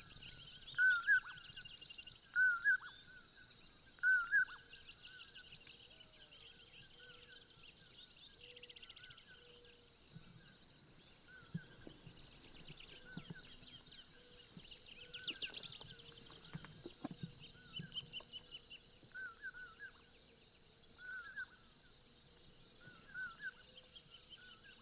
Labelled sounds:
Common Poorwill (Phalaenoptilus nuttallii)